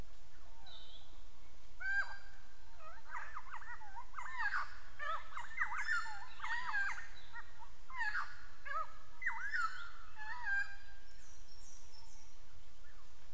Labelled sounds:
Silver-crowned Friarbird (Philemon argenticeps)
- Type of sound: call
- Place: Kakadu, West Arnhem Shire, Northern Territory [Plot K07], Australia
- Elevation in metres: 40
- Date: 2018-05-02 06:50